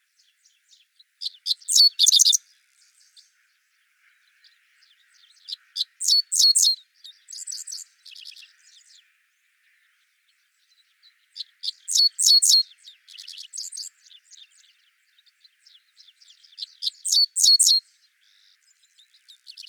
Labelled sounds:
Dickcissel (Spiza americana)
- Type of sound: song